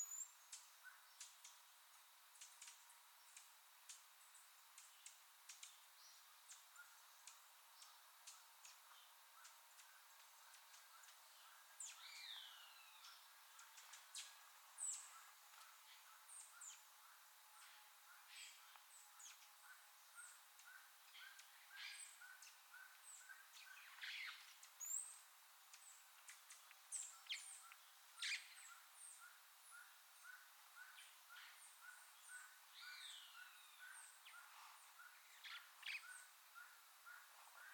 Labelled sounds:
Orange-breasted Fruiteater (Pipreola jucunda)
- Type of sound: call